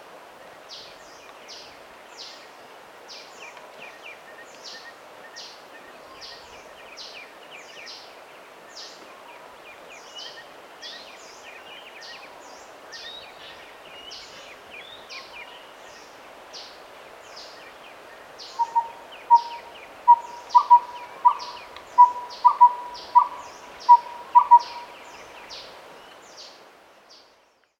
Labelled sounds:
Collared Owlet (Taenioptynx brodiei)
- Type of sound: song